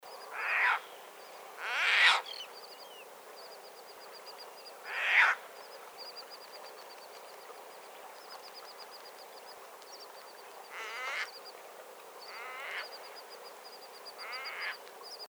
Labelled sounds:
Caspian Tern (Hydroprogne caspia)
- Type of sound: call, flight call
- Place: King Abdullah University Of Science And Technology, Jiddah, Makkah Province, Saudi Arabia
- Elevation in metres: 0
- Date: 2021-12-16 11:59